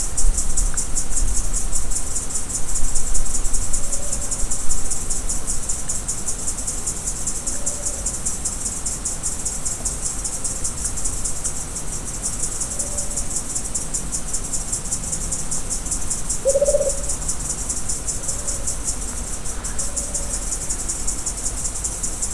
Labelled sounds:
Rufous-capped Motmot (Baryphthengus ruficapillus)